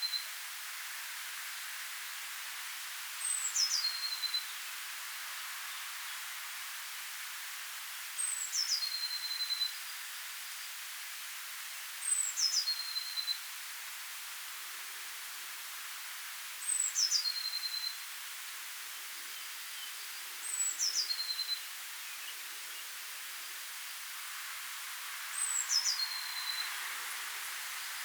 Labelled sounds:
Eurasian Blue Tit (Cyanistes caeruleus)
- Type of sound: song